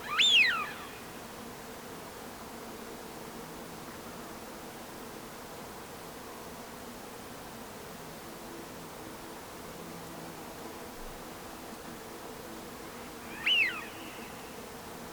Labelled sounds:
Eurasian Wigeon (Mareca penelope)
- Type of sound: song